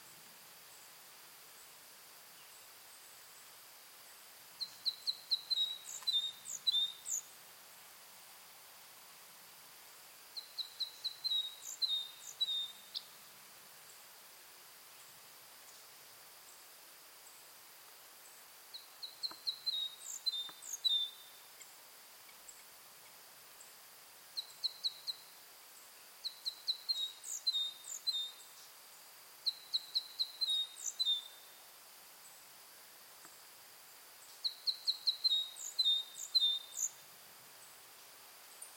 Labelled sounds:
Red Crossbill (Loxia curvirostra)